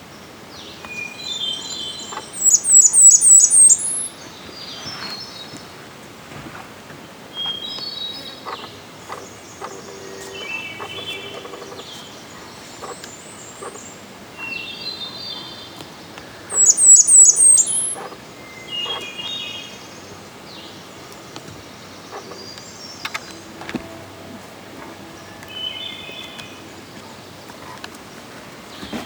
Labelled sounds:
Blackburnian Warbler (Setophaga fusca)
- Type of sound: song
- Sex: male
- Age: adult
- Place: Sax-Zim Bog (Winterberry Bog), St. Louis County, Minnesota, United States
- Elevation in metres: 400
- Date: 2023-06-23 13:00